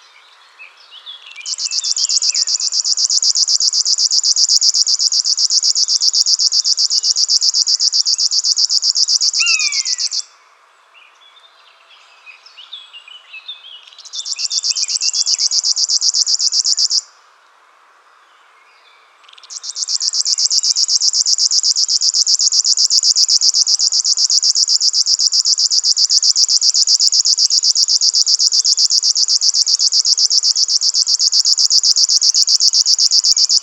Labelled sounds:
River Warbler (Locustella fluviatilis)
- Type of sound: song